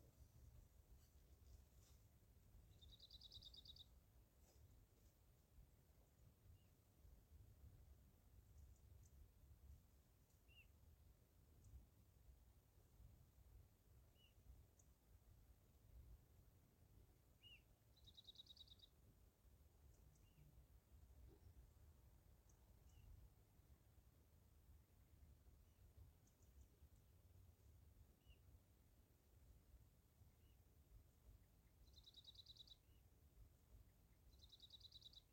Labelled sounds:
Cirl Bunting (Emberiza cirlus)
- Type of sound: song
- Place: Arrondissement de Lannion (near Pleumeur-Bodou), Côtes-d'Armor, Bretagne, France
- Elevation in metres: 10
- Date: 2022-07-20 09:30